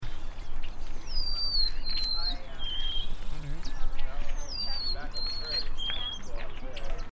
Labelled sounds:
Golden-crowned Sparrow (Zonotrichia atricapilla)
- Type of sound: song
- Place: Swan Lake, Victoria, Vancouver Island, BC, Canada
- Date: 2013-03-24 09:29